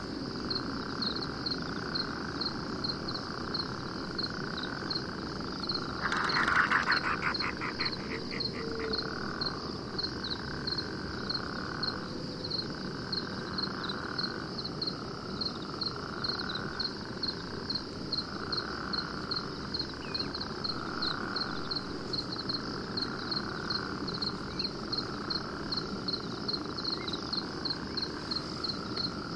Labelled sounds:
Lichtenstein's Sandgrouse (Pterocles lichtensteinii)